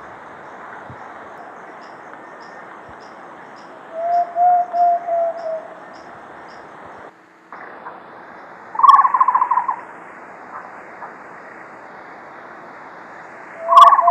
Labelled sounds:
Thrush-like Antpitta (Myrmothera campanisona)